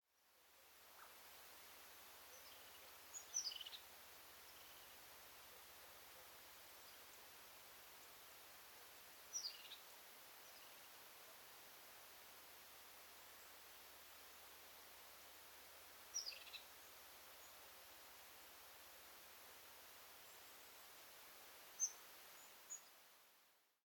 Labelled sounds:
European Crested Tit (Lophophanes cristatus)
- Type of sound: call
- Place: Córdoba (near Santa María de Trassierra), Córdoba, Andalucía, Spain
- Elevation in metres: 360
- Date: 2022-12-21